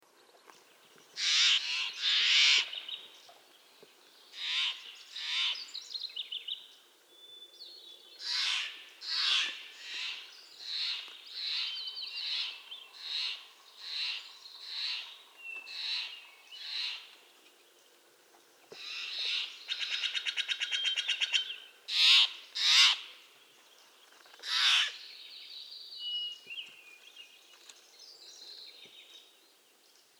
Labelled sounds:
Steller's Jay (Cyanocitta stelleri)
- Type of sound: call
- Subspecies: macrolopha
- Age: adult
- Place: Hannagan Meadow region, Greenlee County, Arizona, United States
- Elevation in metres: 2800
- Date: 2019-05-30 06:11
- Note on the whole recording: group of five, mostly quietly in the crowns of 20-25 m conifers, frequent soft calls and rattles (nice long rattle after 1:11 and 3:14, 4:12), with occasional louder outbursts; a.k.a. C. s. diademata